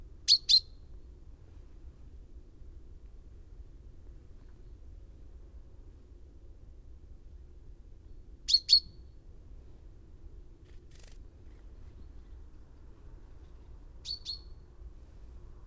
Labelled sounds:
Common Chaffinch (Fringilla coelebs)
- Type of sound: call
- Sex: female
- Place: Ryedale (near West Lutton), North Yorkshire, England, United Kingdom
- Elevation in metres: 100
- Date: 2015-02-02 08:19